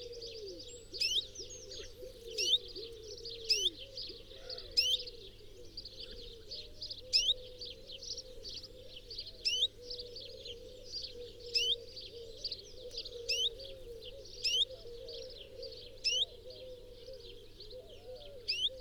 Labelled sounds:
Common Chiffchaff (Phylloscopus collybita)
- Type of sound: call